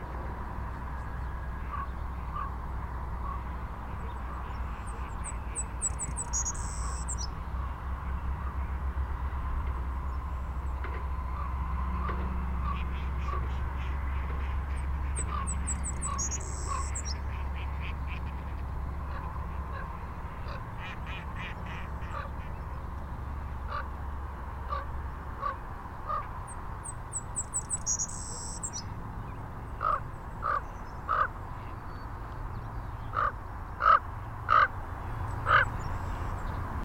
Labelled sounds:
Savannah Sparrow (Passerculus sandwichensis)
- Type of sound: song